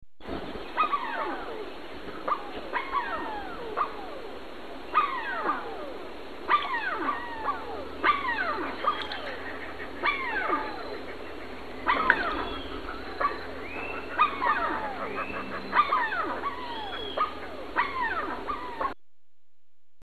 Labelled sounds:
Bare-faced Curassow (Crax fasciolata)
- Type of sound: call
- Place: Pantanal do Miranda - MS, Brazil
- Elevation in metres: 100
- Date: 2010-05-18 16:59